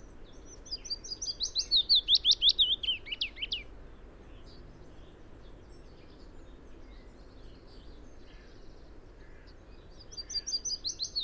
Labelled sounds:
Willow Warbler (Phylloscopus trochilus)
- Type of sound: song